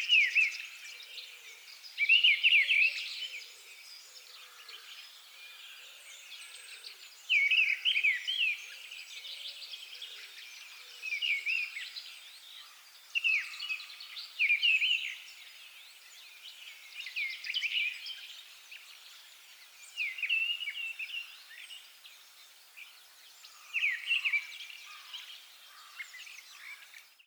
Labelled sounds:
Mistle Thrush (Turdus viscivorus)
- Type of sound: song